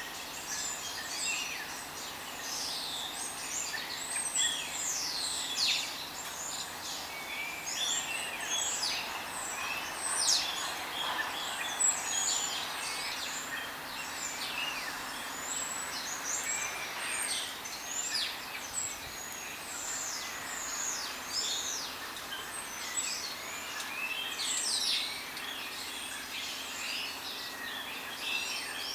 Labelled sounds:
Spotless Starling (Sturnus unicolor)